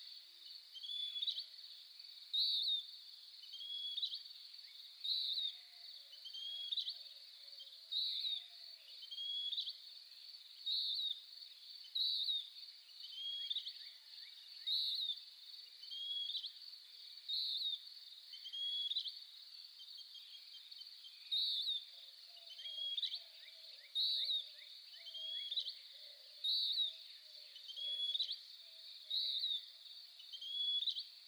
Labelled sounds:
Western Wood Pewee (Contopus sordidulus)
- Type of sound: dawn song